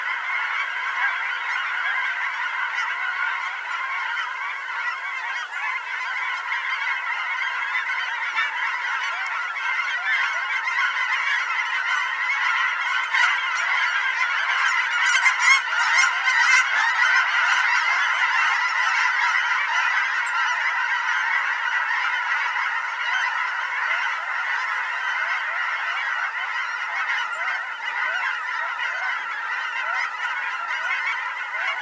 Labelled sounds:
Cackling Goose (Branta hutchinsii)
- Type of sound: call
- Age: adult
- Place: NW Rentenaar Rd, Sauvie Island, Columbia County, Oregon, United States
- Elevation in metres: 0
- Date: 2021-04-10 11:19